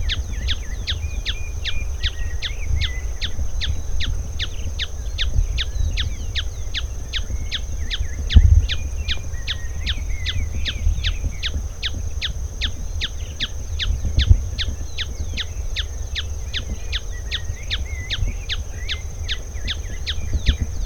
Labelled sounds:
Planalto Tapaculo (Scytalopus pachecoi)
- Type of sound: song